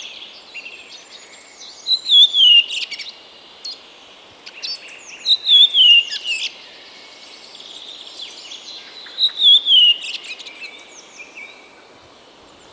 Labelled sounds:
Redwing (Turdus iliacus)
- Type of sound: song